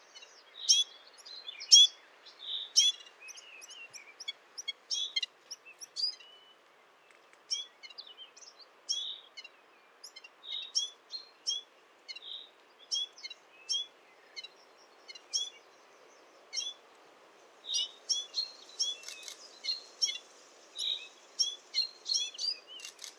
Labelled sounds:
Citril Finch (Carduelis citrinella)